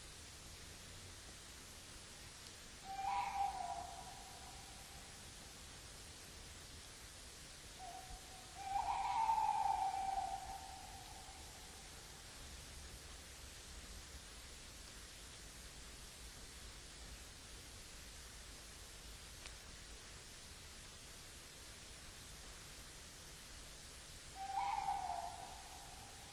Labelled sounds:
Tawny Owl (Strix aluco)